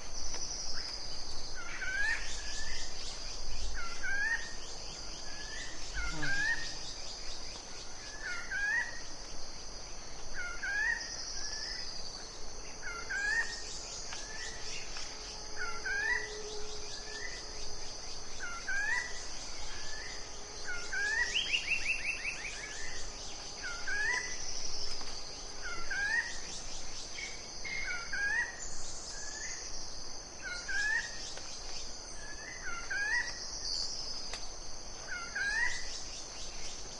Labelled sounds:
Ruddy Foliage-gleaner (Clibanornis rubiginosus)
- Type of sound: song